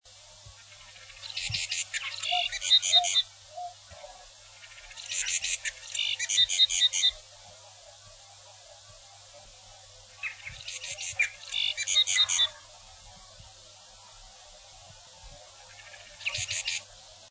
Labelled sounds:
Grass Wren (Cistothorus platensis)
- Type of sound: song
- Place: Cachi, Salta, Argentina
- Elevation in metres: 2400
- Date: 2005-10-24 19:00
- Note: Songs from one wren, tall grass near water